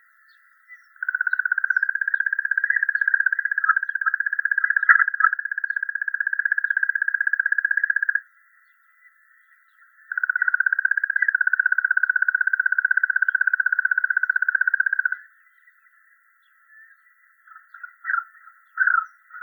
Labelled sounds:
Crested Barbet (Trachyphonus vaillantii)
- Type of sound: song